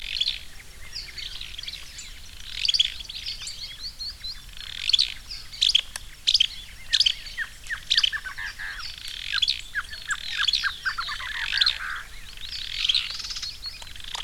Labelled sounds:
Tawny-crowned Pygmy Tyrant (Euscarthmus meloryphus)